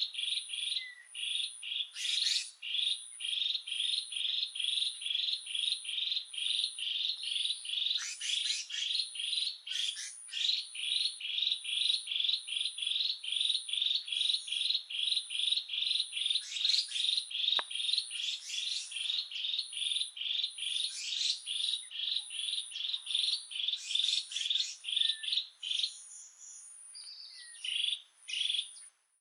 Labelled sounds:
Buff-breasted Babbler (Pellorneum tickelli)
- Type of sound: alarm call